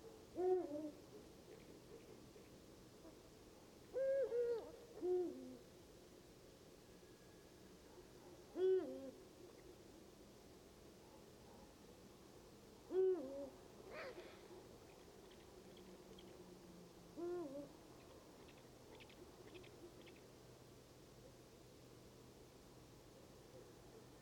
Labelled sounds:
Eurasian Eagle-Owl (Bubo bubo)